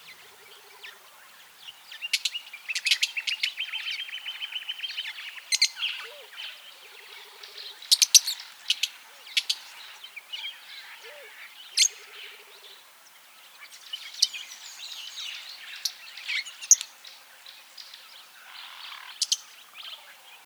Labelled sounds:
Fischer's Lovebird (Agapornis fischeri)
- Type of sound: call